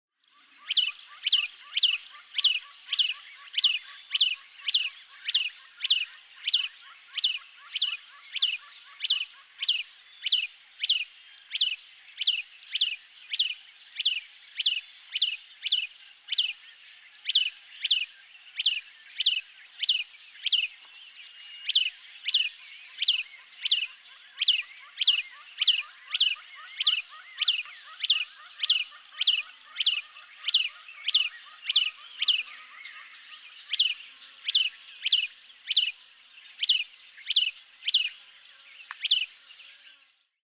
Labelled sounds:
Senegal Eremomela (Eremomela pusilla)
- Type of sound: song
- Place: Kiang West, Lower River, Gambia
- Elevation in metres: 40
- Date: 2018-06-22 06:00